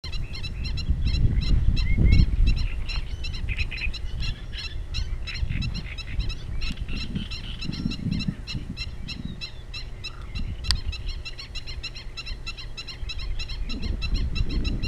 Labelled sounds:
Black-winged Stilt (Himantopus himantopus)
- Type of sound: call
- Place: Vodopiine, Ukraine
- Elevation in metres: 0
- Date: 2018-06-09 12:00